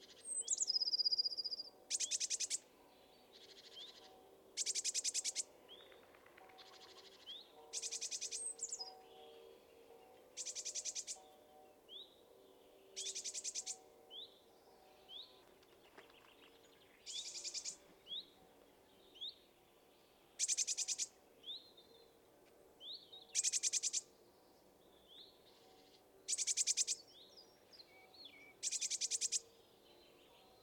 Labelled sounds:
Eurasian Blue Tit (Cyanistes caeruleus)
- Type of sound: call, song
- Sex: male, uncertain
- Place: Bernissart, Hainaut, Région wallonne, Belgium
- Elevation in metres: 20
- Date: 2020-03-31 20:00
- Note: 1 bird singing and 2 calling. HP filter 750 -6dB. Telinga pro 5 + H5N